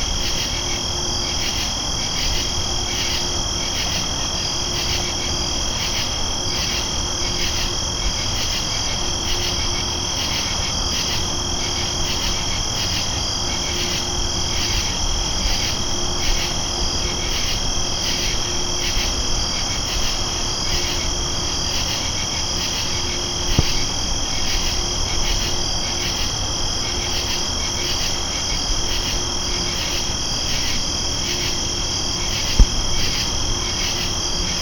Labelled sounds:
Pine Tree Cricket (Oecanthus pini)
- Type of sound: calling song